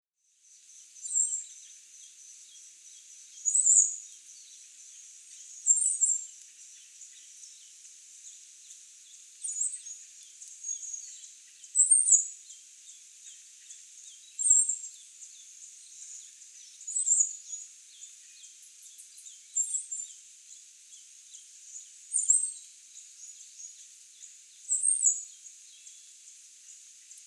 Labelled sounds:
Wrenthrush (Zeledonia coronata)
- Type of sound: song
- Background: Sooty Thrush (Turdus nigrescens)
- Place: Providencia road, Cerro de la Muerte, San José, Costa Rica
- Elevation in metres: 2700
- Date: 2010-03-19 05:35
- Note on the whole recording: (Background: Sooty Thrush, Black-billed Nightingale Thrush)